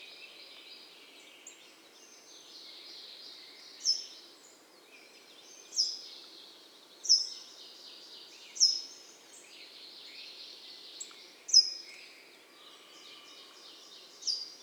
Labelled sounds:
Brambling (Fringilla montifringilla)